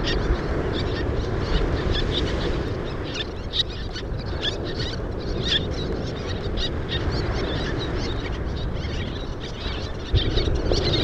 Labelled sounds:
Little Tern (Sternula albifrons)
- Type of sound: call